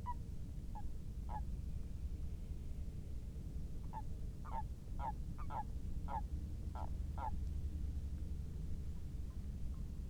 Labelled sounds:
Common Toad (Bufo bufo)
- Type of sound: advertisement call